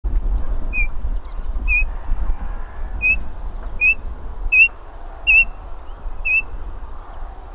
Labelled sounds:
Black-winged Kite (Elanus caeruleus)
- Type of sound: call, flight call
- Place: espartinas, sevilla, andalucía, Spain
- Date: 2017-01-07